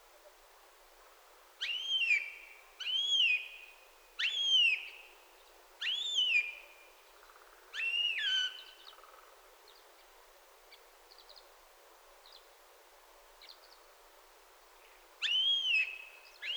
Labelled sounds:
Eurasian Jay (Garrulus glandarius)